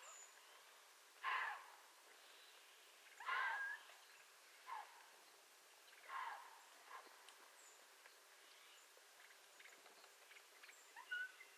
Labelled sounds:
Eared Quetzal (Euptilotis neoxenus)
- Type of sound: call